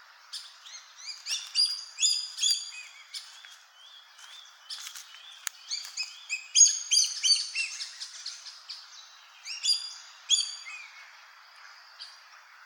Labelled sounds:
Common Black Hawk (Buteogallus anthracinus)
- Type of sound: song